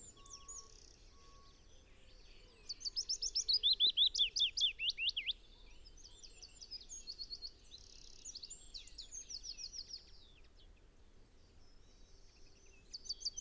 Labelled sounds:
Willow Warbler (Phylloscopus trochilus)
- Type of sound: song
- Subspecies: trochilus
- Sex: male
- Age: adult
- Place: Ryedale District (near West Lutton), North Yorkshire, England, United Kingdom
- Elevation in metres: 90
- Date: 2022-05-17 06:23
- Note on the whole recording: Willow warbler song ... not edited ... background noise